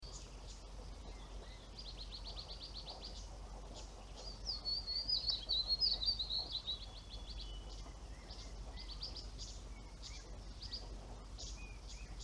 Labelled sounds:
Verditer Flycatcher (Eumyias thalassinus)
- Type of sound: song
- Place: Loleygaon, West Bengal, India
- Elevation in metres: 1700
- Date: 2018-04-15 07:36
- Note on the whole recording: Seen calling